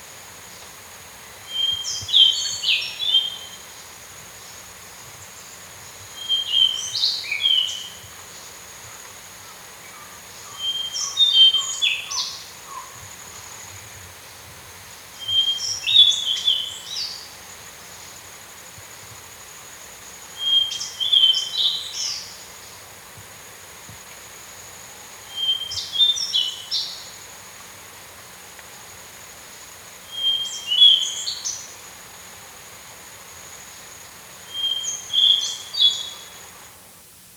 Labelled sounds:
Rufous-brown Solitaire (Cichlopsis leucogenys)
- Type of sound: song